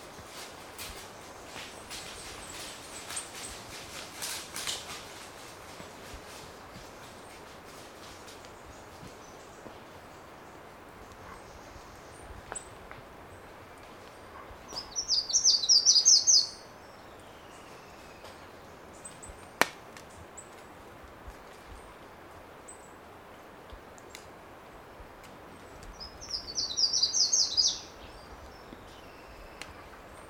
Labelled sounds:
Slate-throated Whitestart (Myioborus miniatus)
- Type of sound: song